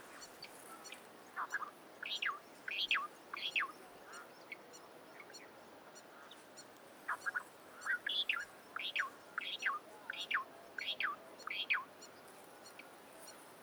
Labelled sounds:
Greater Swamp Warbler (Acrocephalus rufescens)
- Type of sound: song